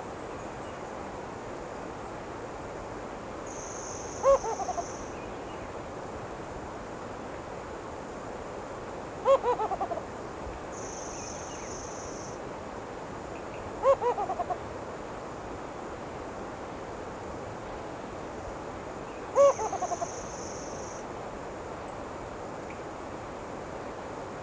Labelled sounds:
Jocotoco Antpitta (Grallaria ridgelyi)